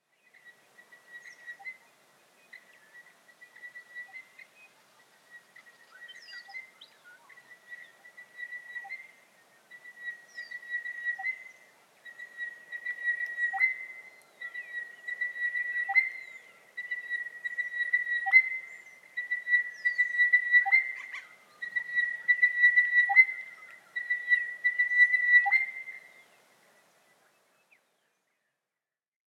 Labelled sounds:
Crested Bellbird (Oreoica gutturalis)
- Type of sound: song
- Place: Bowra Station, near Cunnamulla, Queensland, Australia
- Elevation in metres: 200
- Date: 2015-10-14 10:00
- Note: Typical of this species, the song starts softly and becomes louder